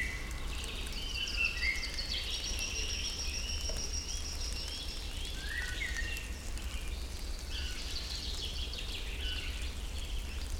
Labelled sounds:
Great Spotted Woodpecker (Dendrocopos major)